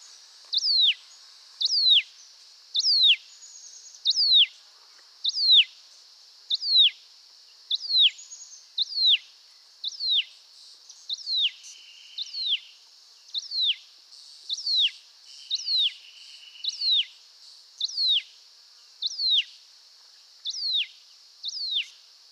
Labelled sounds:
Hutton's Vireo (Vireo huttoni)
- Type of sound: song